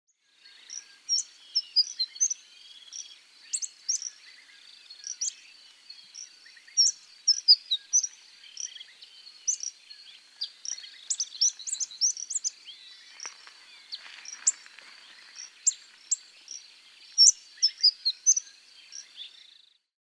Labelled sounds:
Short-winged Cisticola (Cisticola brachypterus)
- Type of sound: song
- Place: Entrance road Nyika NP, Malawi
- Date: 2017-12-12 05:15